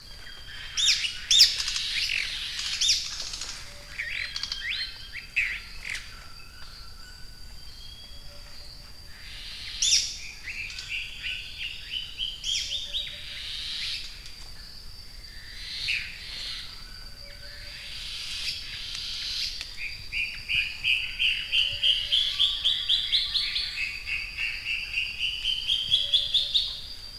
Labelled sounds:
Saturnine Antshrike (Thamnomanes saturninus)
- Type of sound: call
- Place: Rio Cristalino Jungle Lodge, Mato Grosso, Brazil
- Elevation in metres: 200
- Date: 2005-07-25 06:15
- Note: ID certainty 100%. (Archiv. tape 375 side A track 5 seq. C)